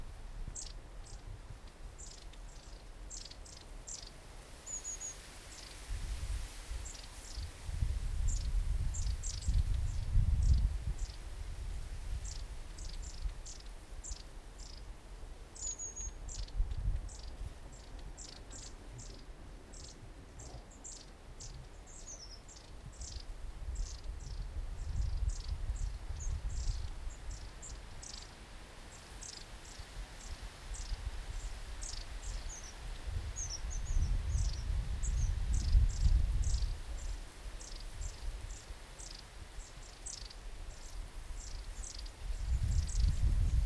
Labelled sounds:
Long-tailed Tit (Aegithalos caudatus)
- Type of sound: call
- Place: Gmina Osieczna, leszczyński, wielkopolskie, Poland
- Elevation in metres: 70
- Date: 2019-11-16 09:00